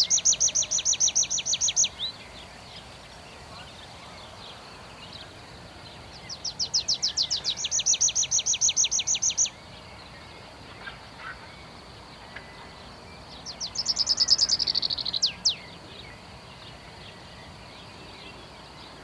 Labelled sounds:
Tree Pipit (Anthus trivialis)
- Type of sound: song